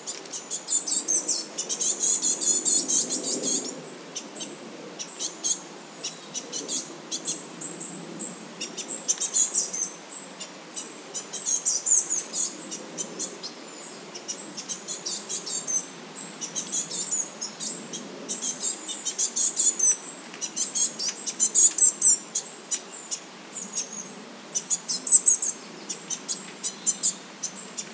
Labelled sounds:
Coal Tit (Periparus ater)